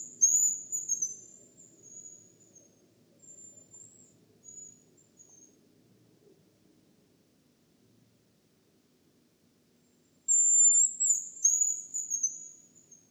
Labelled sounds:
Hazel Grouse (Tetrastes bonasia)
- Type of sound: song